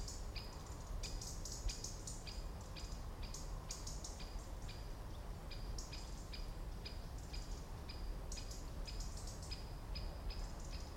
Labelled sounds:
European Robin (Erithacus rubecula)
- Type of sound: alarm call